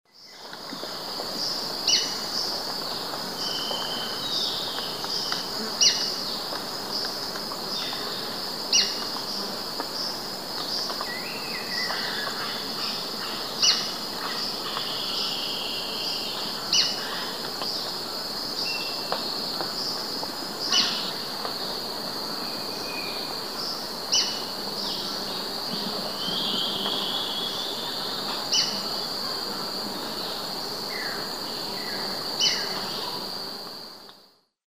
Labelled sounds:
White-crested Spadebill (Platyrinchus platyrhynchos)
- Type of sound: call
- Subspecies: senex
- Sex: female
- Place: Sucumbíos: 'La Selva Jungle Lodge', n bank Río Napo, Ecuador
- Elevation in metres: 220